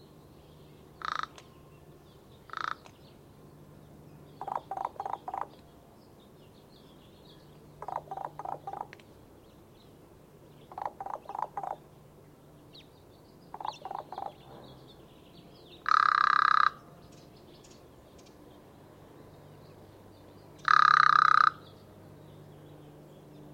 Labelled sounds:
Northern Raven (Corvus corax)
- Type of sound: call